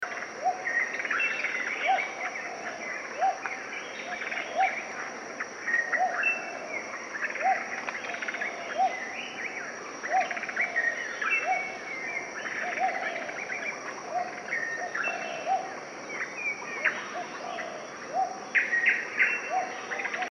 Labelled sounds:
Ruddy Cuckoo-Dove (Macropygia emiliana)
- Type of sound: song
- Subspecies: emiliana
- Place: Belimbingsari, Bali Barat NP, Kabupaten Jembrana, Bali, Indonesia
- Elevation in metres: 120
- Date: 2017-08-24 07:42